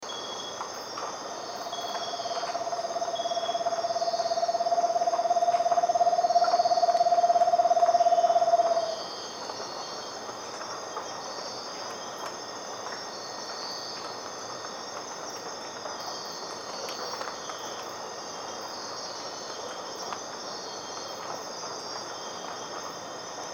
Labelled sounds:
Vermiculated Screech Owl (Megascops vermiculatus)
- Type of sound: song
- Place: La Selva biological station, Heredia, Costa Rica
- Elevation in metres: 60
- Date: 2019-01-31